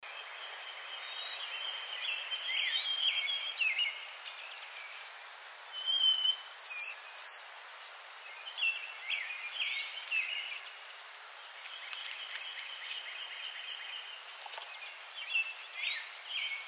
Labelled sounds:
Golden-winged Warbler (Vermivora chrysoptera)
- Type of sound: song
- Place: Elsen's Hill, DuPage County, Illinois, United States
- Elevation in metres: 240
- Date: 2016-04-26 06:36
- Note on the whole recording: Same bird as XC313881